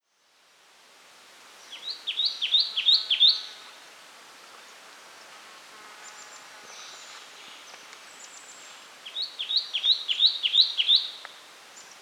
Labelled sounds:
Black-eared Shrike-babbler (Pteruthius melanotis)
- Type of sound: song
- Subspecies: melanotis
- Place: Upper Border Police Checkpoint, Doi Lang, Thailand
- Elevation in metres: 2000
- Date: 2019-02-19 17:47
- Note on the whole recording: ID determined based upon Rheindt & Eaton (2009) "Species limits in Pteruthius (Aves Corvida) shrike-babblers - comparison between the Biological and Phylogenetic Species Concepts" [Zootaxa]. Bird seen, but not well enough for visual. Most likely the same individual as XC461053